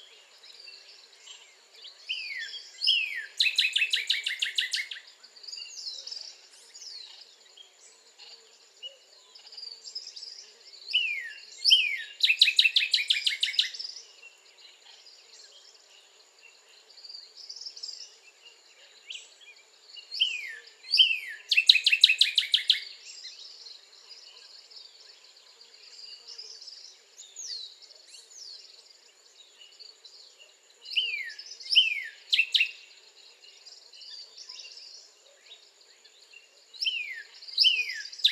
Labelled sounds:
Northern Cardinal (Cardinalis cardinalis)
- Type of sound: song